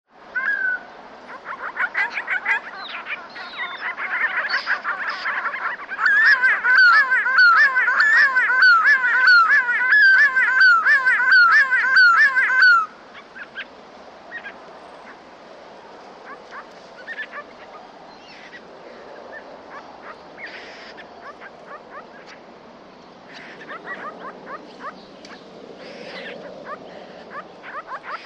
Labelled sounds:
Grey-crowned Babbler (Pomatostomus temporalis)
- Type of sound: song
- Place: Reedy Lake, Kerang, Victoria, Australia
- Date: 2023-10-17 10:00